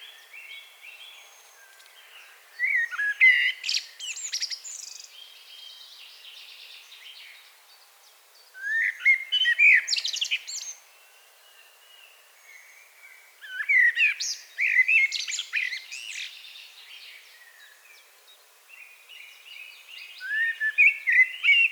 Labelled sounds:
Common Blackbird (Turdus merula)
- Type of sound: song